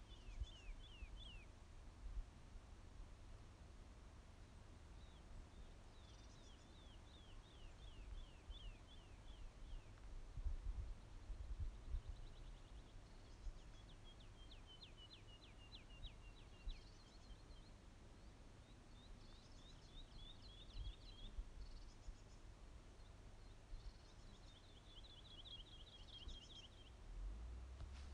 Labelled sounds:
Woodlark (Lullula arborea)
- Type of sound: song